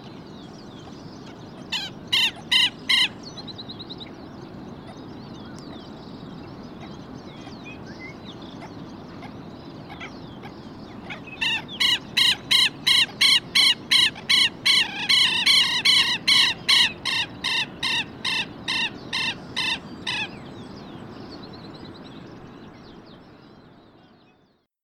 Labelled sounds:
Southern Lapwing (Vanellus chilensis)
- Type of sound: call